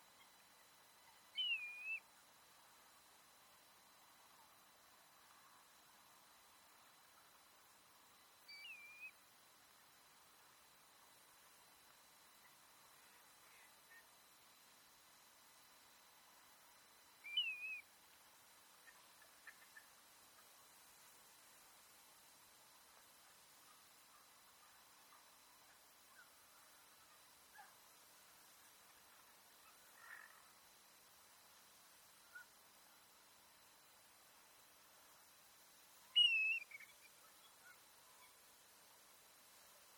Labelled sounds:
Grey Plover (Pluvialis squatarola)
- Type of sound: call, flight call
- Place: Zevenhuizen, Zuidplas, Zuid-Holland, Netherlands
- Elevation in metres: 0
- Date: 2023-10-11 19:24